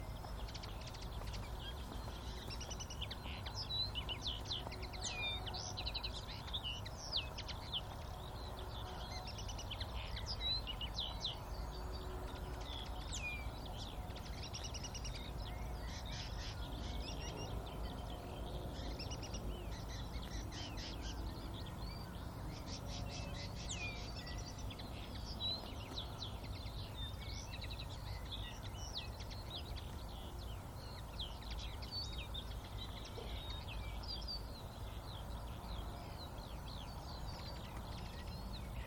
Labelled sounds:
Common Linnet (Linaria cannabina)
- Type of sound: call, song
- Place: Celle (near Bröckel), Niedersachsen, Germany
- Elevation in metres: 40
- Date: 2021-05-31 07:35
- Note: Tascam DR-05X – recording not modified. Habitat: Trees along fields